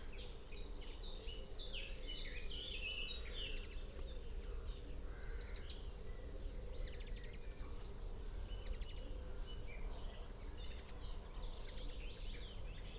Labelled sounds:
Willow Warbler (Phylloscopus trochilus)
- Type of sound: song